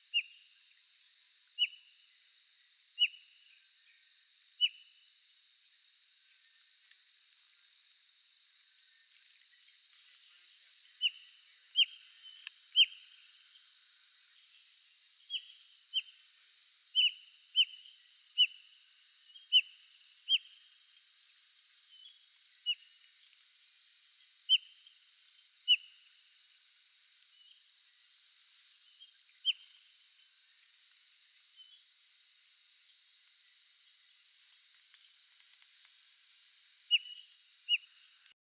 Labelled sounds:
Guatemalan Tyrannulet (Zimmerius vilissimus)
- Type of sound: call